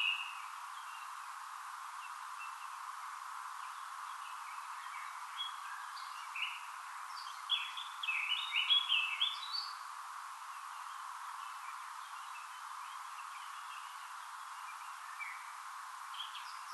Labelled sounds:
Eurasian Blackcap (Sylvia atricapilla)
- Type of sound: song